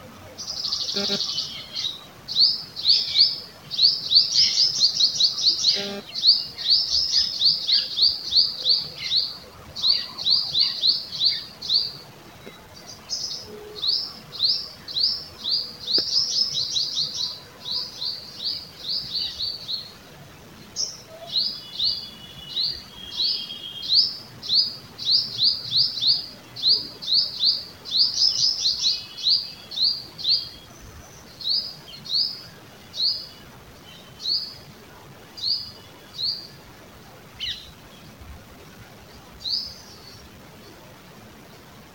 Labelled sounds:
Purple Sunbird (Cinnyris asiaticus)